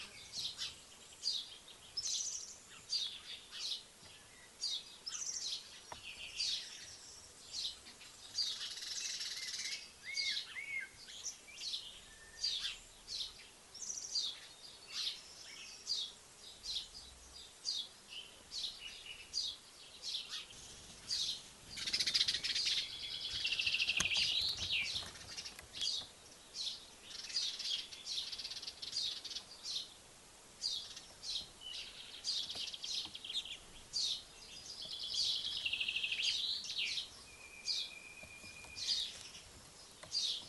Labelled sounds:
House Sparrow (Passer domesticus)